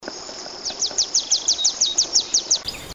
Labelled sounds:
Chipping Sparrow (Spizella passerina)
- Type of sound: song
- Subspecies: passerina
- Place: Cove Park, Knoxville, Tenneessee, United States
- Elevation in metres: 100
- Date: 2009-04-07